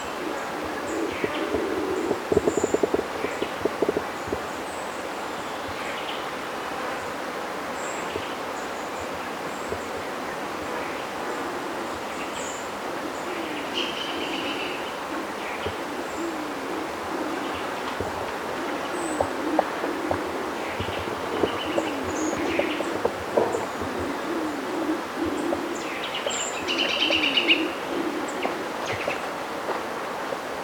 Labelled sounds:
Trocaz Pigeon (Columba trocaz)
- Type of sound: song
- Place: Parque natural do ribeiro Frio, Madeira, Portugal
- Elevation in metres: 650
- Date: 2014-08-02 09:30
- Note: song, very low pitched sound